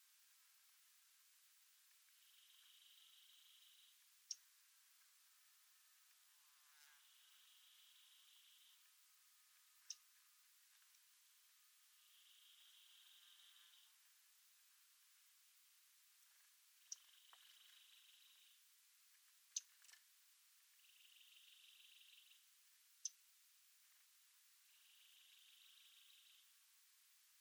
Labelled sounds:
Black-throated Grey Warbler (Setophaga nigrescens)